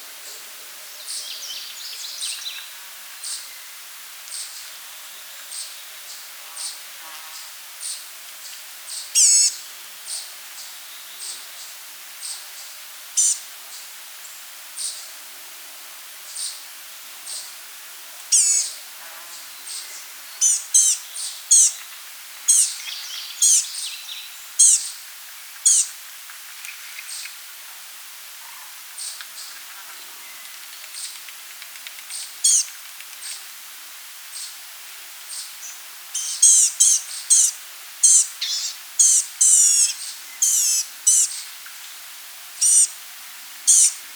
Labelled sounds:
Blue-grey Gnatcatcher (Polioptila caerulea)
- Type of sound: begging call